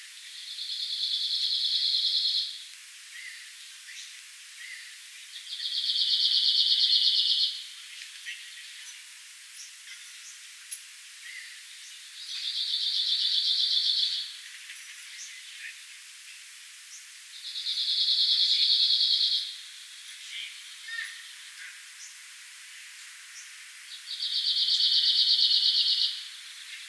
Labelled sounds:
Arctic Warbler (Phylloscopus borealis)
- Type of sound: song
- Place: Rechka Mishiha village at Baikal Ringing Station, Tankhoy, Irkutsk, Russian Federation
- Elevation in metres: 461
- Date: 2018-06-06 20:54
- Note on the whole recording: Volume increase and high pass using Audacity. Also, have cut away noise